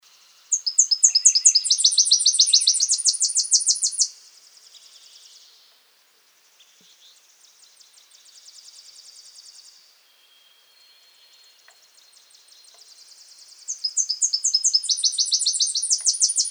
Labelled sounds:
Tennessee Warbler (Leiothlypis peregrina)
- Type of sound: song
- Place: Luyben Mainline Access Road, Liard Highway, British Columbia, Canada
- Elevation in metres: 500
- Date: 2014-06-16 05:53
- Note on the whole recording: Individual No 1 recorded here today; 2nd recording of this individual